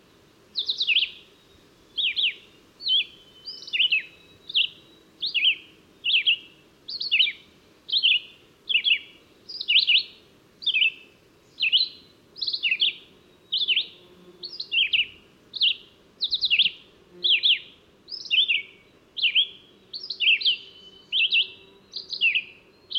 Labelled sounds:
Red-eyed Vireo (Vireo olivaceus)
- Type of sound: song